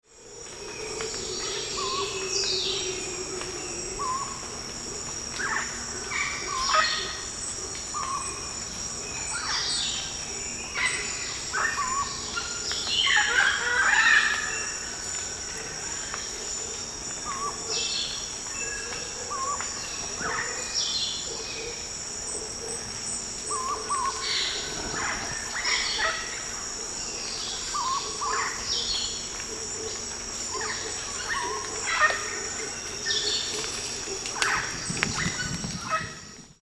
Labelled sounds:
Purple-throated Fruitcrow (Querula purpurata)
- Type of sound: call
- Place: Barro Colorado Island, Colon province, Panama
- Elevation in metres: 150
- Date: 2014-08-18 08:30